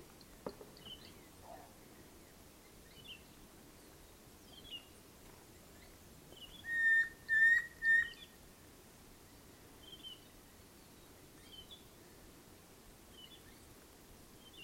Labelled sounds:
Rufous-faced Antpitta (Grallaria erythrotis)
- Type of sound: song